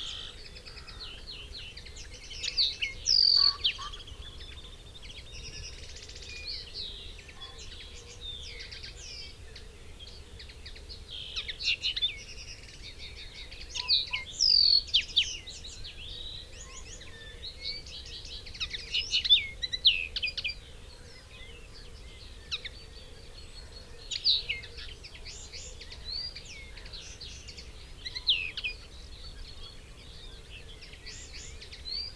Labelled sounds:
Common Linnet (Linaria cannabina)